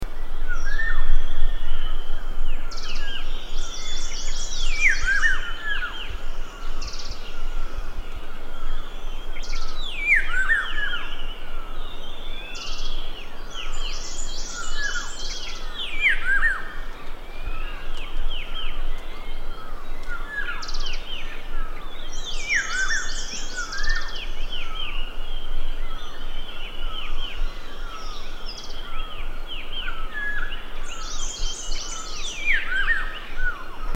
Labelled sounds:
Maroon Oriole (Oriolus traillii)
- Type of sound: song
- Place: Eaglenest Wildlife Sanctuary, Arunachal Pradesh, India
- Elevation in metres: 2200
- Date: 2011-04-17 12:40